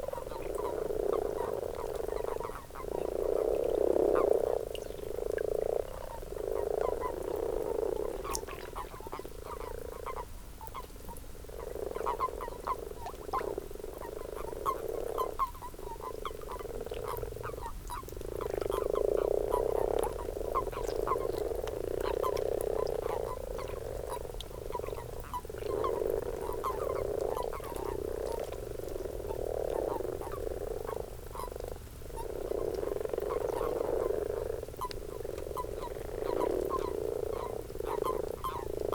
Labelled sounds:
Common Frog (Rana temporaria)
- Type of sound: advertisement call